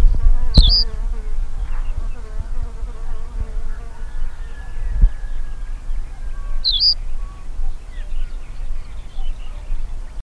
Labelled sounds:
Tawny Pipit (Anthus campestris)
- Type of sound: song